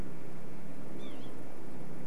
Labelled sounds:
Northern Lapwing (Vanellus vanellus)
- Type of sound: nocturnal flight call
- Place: La Roche-sur-Yon, Vendée, Pays de la Loire, France
- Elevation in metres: 60
- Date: 2020-07-03 23:45
- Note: High Pass filter 220 Hz Pre-Amp 26 dB Gain 16 dB